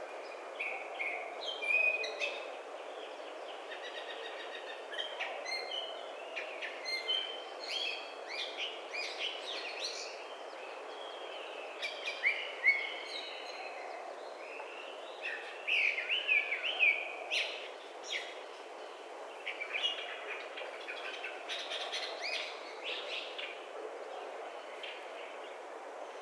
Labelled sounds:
Chinese Blackbird (Turdus mandarinus)